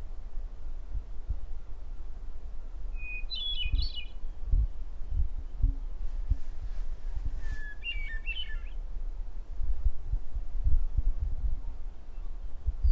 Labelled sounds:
Hermit Thrush (Catharus guttatus)
- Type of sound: song